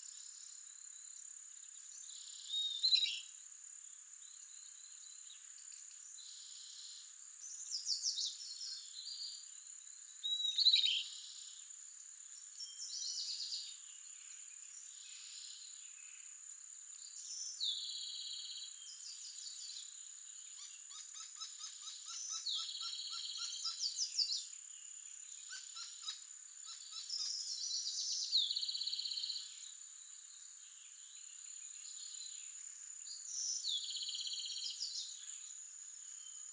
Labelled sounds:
Northern Beardless Tyrannulet (Camptostoma imberbe)